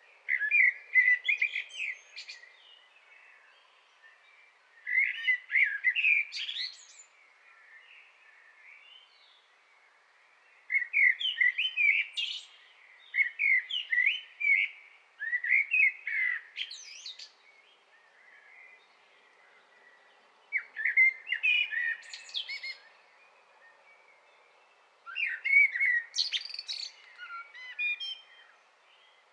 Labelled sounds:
Common Blackbird (Turdus merula)
- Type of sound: song